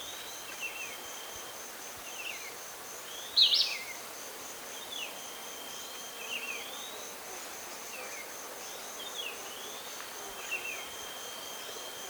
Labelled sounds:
Greenish Elaenia (Myiopagis viridicata)
- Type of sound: song